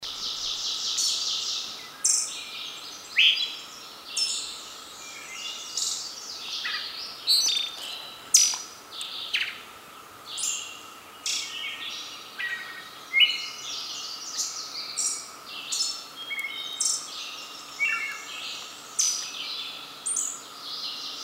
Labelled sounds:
Wood Thrush (Hylocichla mustelina)
- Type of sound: song
- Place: Schoolhouse Gap Trail, Great Smoky Mountains National Park, Tennessee, United States
- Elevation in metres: 500
- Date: 2012-05-02
- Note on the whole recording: Very odd disjointed song, same bird as XC100240, near the end adds some normal phrases